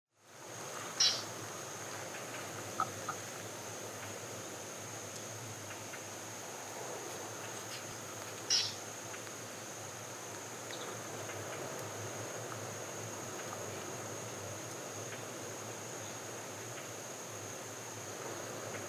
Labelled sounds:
Yellow-breasted Chat (Icteria virens)
- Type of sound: call
- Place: Monterrico, Guatemala
- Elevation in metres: 0
- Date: 2008-10-10